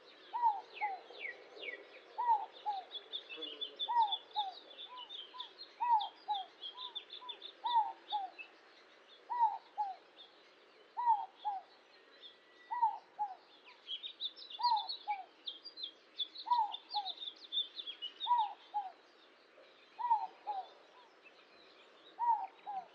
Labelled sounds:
Inca Dove (Columbina inca)
- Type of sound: song